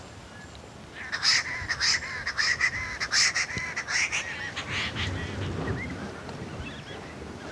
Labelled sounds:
Audubon's Shearwater (Puffinus lherminieri)
- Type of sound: flight call, nocturnal flight call, song
- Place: Long Cay, Exuma Cays, Bahamas
- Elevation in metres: 0
- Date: 1999-06-08 00:00